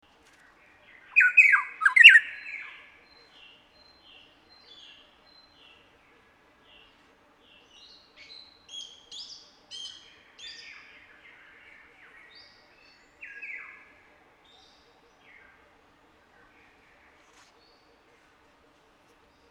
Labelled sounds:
Ethiopian Oriole (Oriolus monacha)
- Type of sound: song
- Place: Wondo Genet, Ethiopia
- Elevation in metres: 1900
- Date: 2014-12-30 07:35
- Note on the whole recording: natural vocalization; song from a bird perched mostly hidden high in a tall tree in humid forest